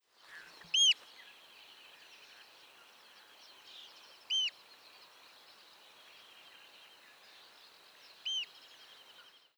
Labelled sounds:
Eurasian Oystercatcher (Haematopus ostralegus)
- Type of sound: flight call
- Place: Aardlapalu, Kastre Rural Municipality, Tartu maakond, Estonia
- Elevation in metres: 40
- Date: 2022-06-08 07:00